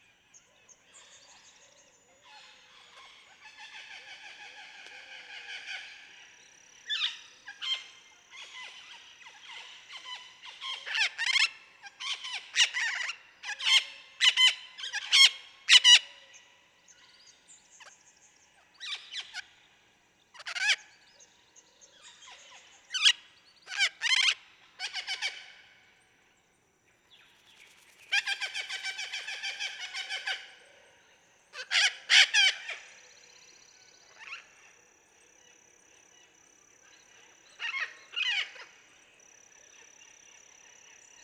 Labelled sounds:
Cuban Amazon (Amazona leucocephala)
- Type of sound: call